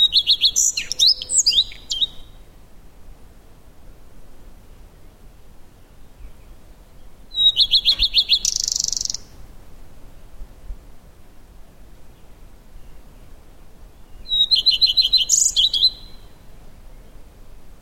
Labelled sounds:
Common Redstart (Phoenicurus phoenicurus)
- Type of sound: song